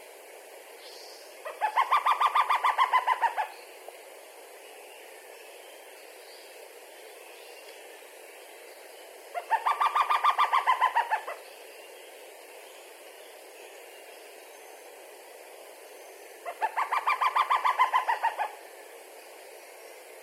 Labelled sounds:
Lattice-tailed Trogon (Trogon clathratus)
- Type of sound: song